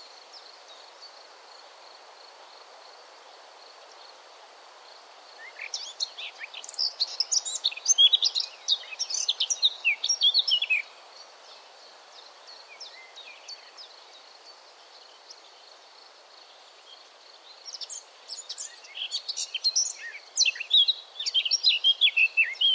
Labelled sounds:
Eurasian Blackcap (Sylvia atricapilla)
- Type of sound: song